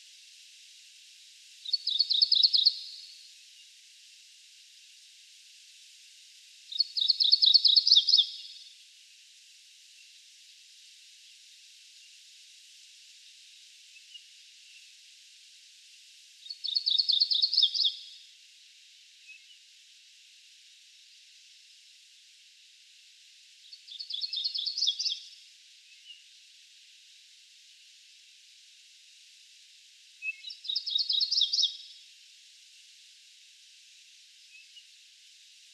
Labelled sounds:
MacGillivray's Warbler (Geothlypis tolmiei)
- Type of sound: song